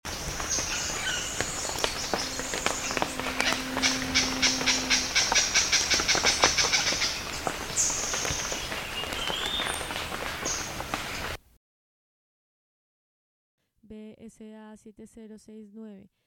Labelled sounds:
Lineated Foliage-gleaner (Syndactyla subalaris)
- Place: PNN Cueva de los Guácharos, Colombia
- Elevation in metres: 1810
- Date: 2000-01-11